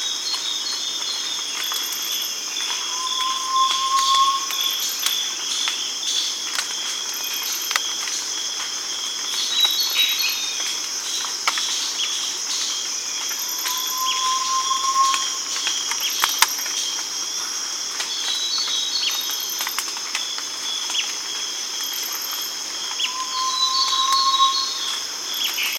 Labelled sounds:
Tapajos Antpitta (Myrmothera subcanescens)
- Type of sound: song